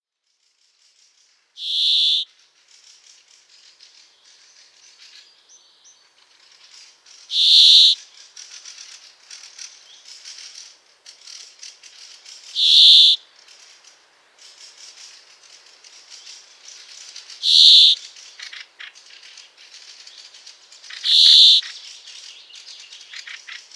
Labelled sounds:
Brambling (Fringilla montifringilla)
- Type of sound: song
- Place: Staupshaugen, Levanger, Nord-Trøndelag, Norway
- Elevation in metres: 20
- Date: 2015-05-14 06:30